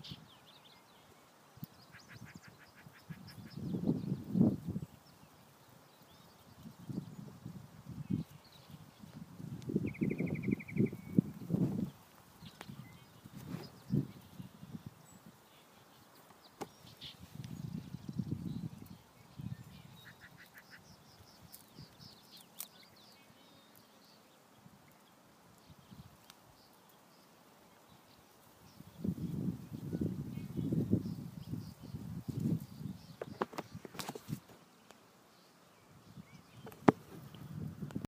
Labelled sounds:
Yellow-breasted Chat (Icteria virens)
- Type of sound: song